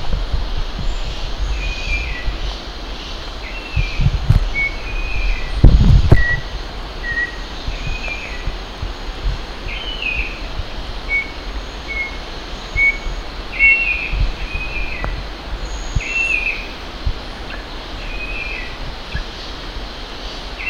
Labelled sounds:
Stripe-breasted Wren (Cantorchilus thoracicus)
- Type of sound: song